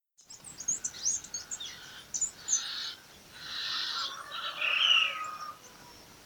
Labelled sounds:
Swallow Tanager (Tersina viridis)
- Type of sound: song
- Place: Parque Natural Regional Laguna Lomalinda, Puerto Lleras, Meta, Colombia
- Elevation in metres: 240
- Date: 2016-10-22 17:00